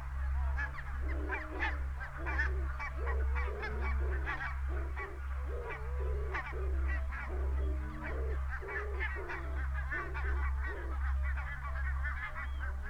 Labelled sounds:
Barnacle Goose (Branta leucopsis)